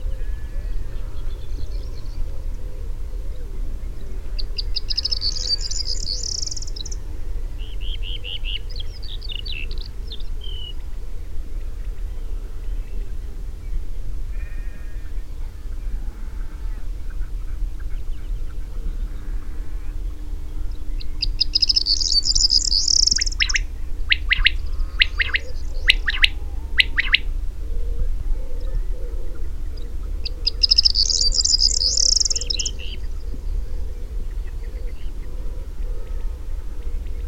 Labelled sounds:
Common Quail (Coturnix coturnix)
- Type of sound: call